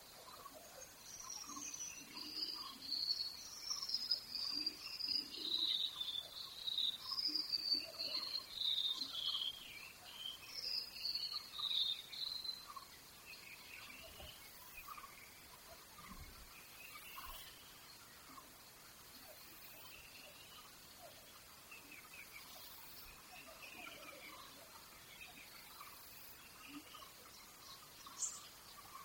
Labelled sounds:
Golden-bellied Gerygone (Gerygone sulphurea)
- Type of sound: song
- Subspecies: sulphurea
- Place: Tapan Road, West Sumatra, Sumatra, Indonesia
- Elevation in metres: 1100
- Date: 2015-03-03 10:30